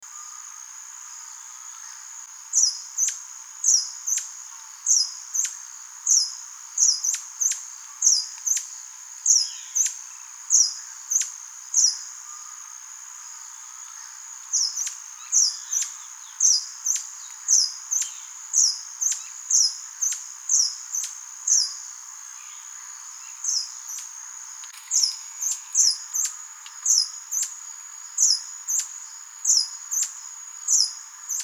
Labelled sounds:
Buff-bellied Hermit (Phaethornis subochraceus)
- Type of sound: song
- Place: Bodoquena, Mato Grosso do Sul, Brazil
- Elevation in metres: 240
- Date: 2017-09-30 10:30